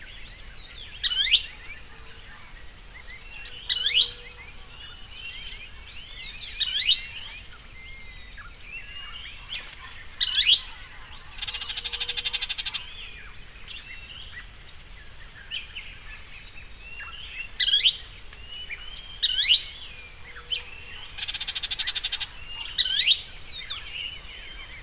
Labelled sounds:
Thick-billed Kingbird (Tyrannus crassirostris)
- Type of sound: call
- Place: Cerro de San Juan, Nayarit 1000 -, Mexico
- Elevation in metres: 1500
- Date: 2002-04-06 07:30